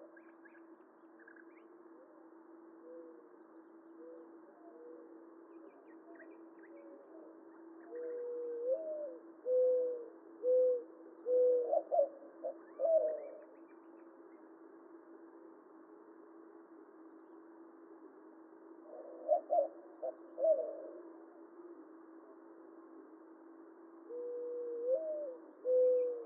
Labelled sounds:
Mourning Dove (Zenaida macroura)